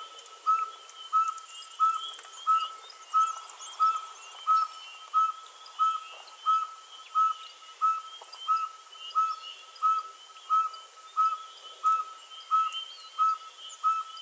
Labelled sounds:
Yungas Pygmy Owl (Glaucidium bolivianum)
- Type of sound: song